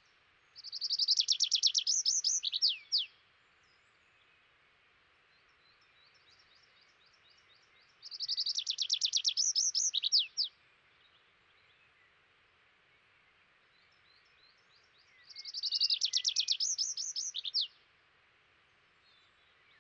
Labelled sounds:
Tree Pipit (Anthus trivialis)
- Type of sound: song